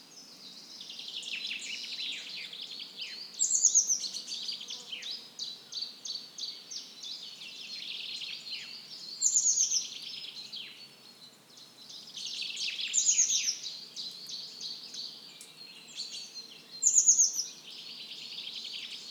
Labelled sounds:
Eurasian Blue Tit (Cyanistes caeruleus)
- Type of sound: call